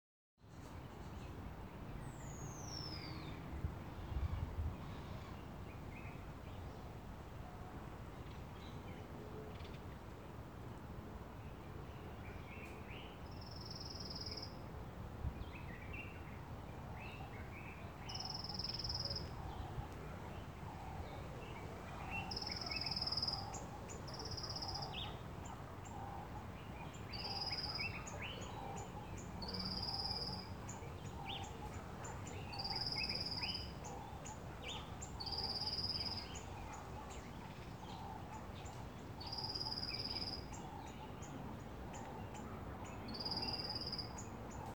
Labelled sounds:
Black Cuckooshrike (Campephaga flava)
- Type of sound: call
- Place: East Rand (near Kempton Park), East Rand, Gauteng, South Africa
- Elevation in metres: 1700
- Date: 2018-10-13 14:30